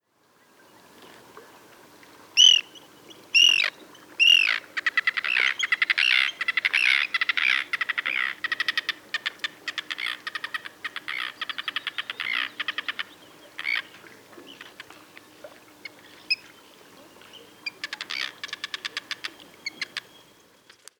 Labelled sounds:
Arctic Tern (Sterna paradisaea)
- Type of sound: alarm call, call, flight call
- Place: Holm, Øksnes, Nordland, Norway
- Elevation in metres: 0
- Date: 2021-06-12 16:25